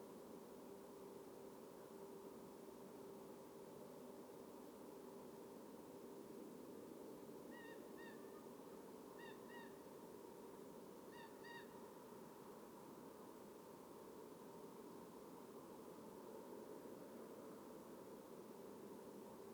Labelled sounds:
Eurasian Coot (Fulica atra)
- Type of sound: nocturnal flight call
- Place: Karlstad, Karlstad, Värmlands län, Sweden
- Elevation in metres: 60
- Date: 2021-04-20 01:30